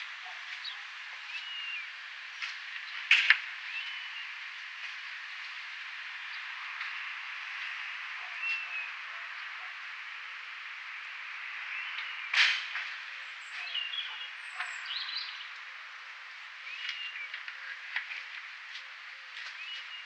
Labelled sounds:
European Honey Buzzard (Pernis apivorus)
- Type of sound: call, flight call
- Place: Augan, Morbihan, Bretagne, France
- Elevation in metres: 90
- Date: 2020-08-06 11:30